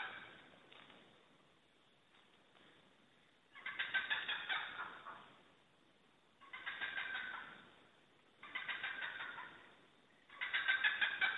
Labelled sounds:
Red-throated Caracara (Ibycter americanus)
- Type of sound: song